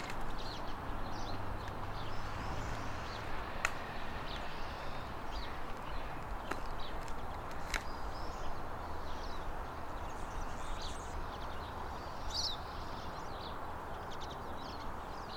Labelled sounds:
Pine Siskin (Spinus pinus)
- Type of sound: song